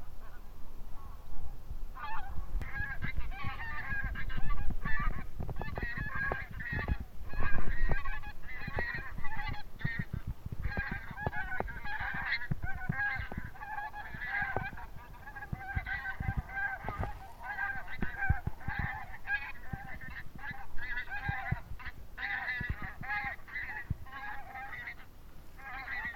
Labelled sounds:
Tundra Bean Goose (Anser serrirostris)